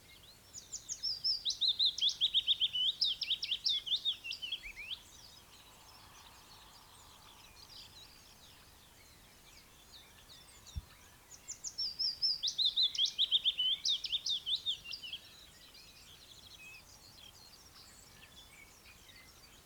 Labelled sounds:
Willow Warbler (Phylloscopus trochilus)
- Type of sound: song